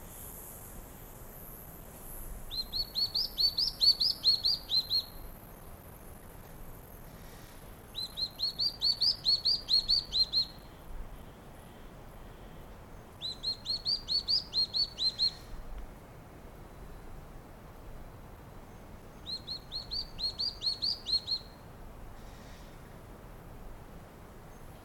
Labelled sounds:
Spot-backed Antbird (Hylophylax naevius)